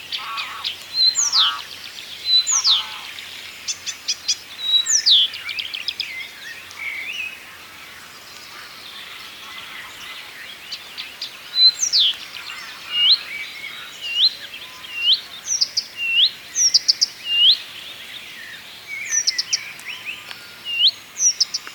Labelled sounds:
Blyth's Reed Warbler (Acrocephalus dumetorum)
- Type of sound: song